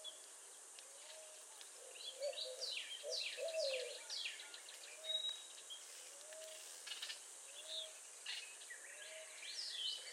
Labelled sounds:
Streak-backed Oriole (Icterus pustulatus)